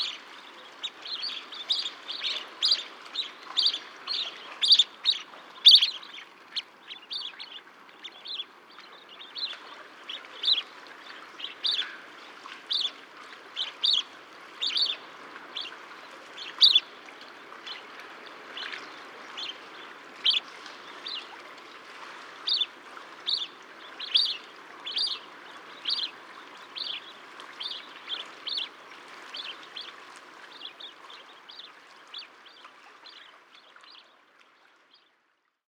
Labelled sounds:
Aleutian Tern (Onychoprion aleuticus)
- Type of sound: call